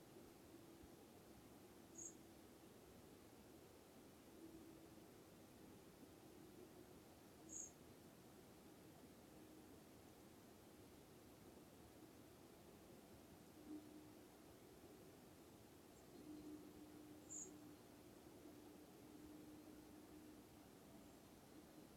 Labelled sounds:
Common Blackbird (Turdus merula)
- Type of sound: call